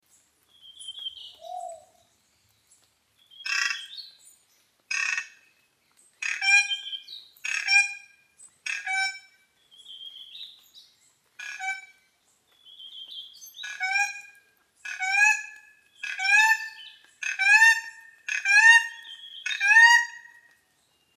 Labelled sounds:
Plate-billed Mountain Toucan (Andigena laminirostris)
- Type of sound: song
- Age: adult
- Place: Mindo, Pichincha, Ecuador
- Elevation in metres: 2050
- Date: 2020-02-20 07:30